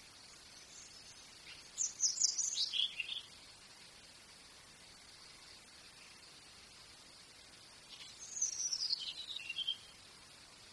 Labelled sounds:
Fulvous-chested Jungle Flycatcher (Cyornis olivaceus)
- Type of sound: song